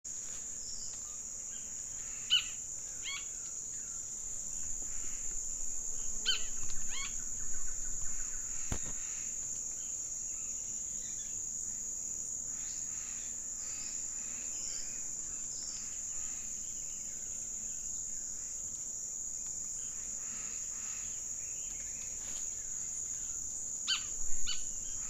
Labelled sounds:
Plain-crowned Spinetail (Synallaxis gujanensis)
- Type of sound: call
- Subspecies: gujanensis
- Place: Inírida, Guainía, Colombia
- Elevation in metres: 90
- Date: 2017-02-14 07:00
- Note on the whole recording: Pair of birds in tangled scrub understorey of forest strip along the caño